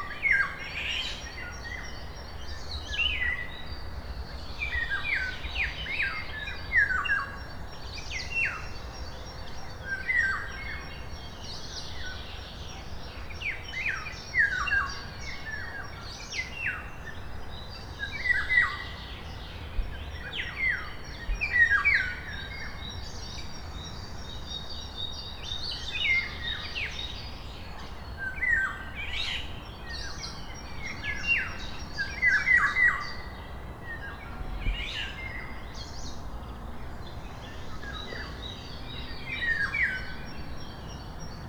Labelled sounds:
Eurasian Golden Oriole (Oriolus oriolus)